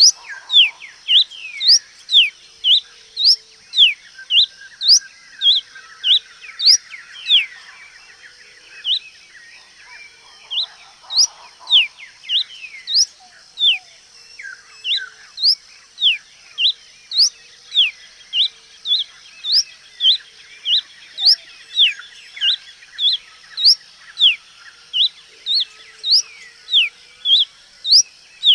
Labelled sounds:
Yellow-billed Cardinal (Paroaria capitata)
- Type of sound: song